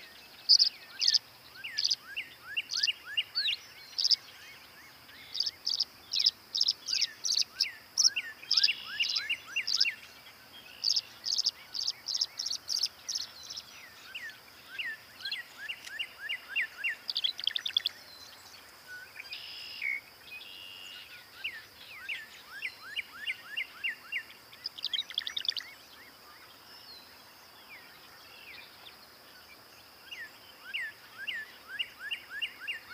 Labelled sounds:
Tree Swallow (Tachycineta bicolor)